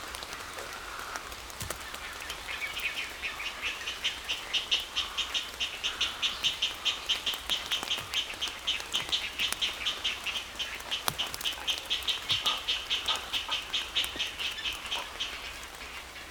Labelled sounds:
Grey Heron (Ardea cinerea)